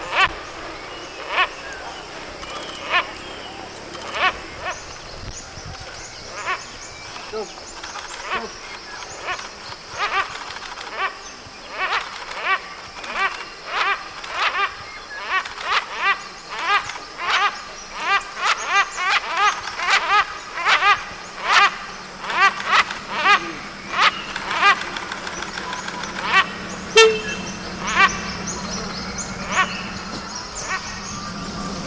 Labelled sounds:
Knobbed Hornbill (Rhyticeros cassidix)
- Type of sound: call
- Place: Tapakolintang, Sulawesi (near Kotamobagu/Dumoge Bone), Indonesia
- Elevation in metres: 200
- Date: 2014-09-15 09:00